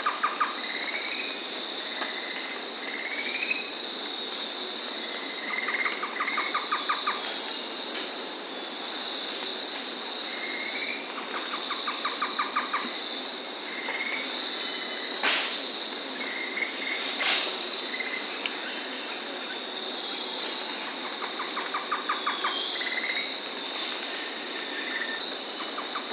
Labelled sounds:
Orange-breasted Trogon (Harpactes oreskios)
- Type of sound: song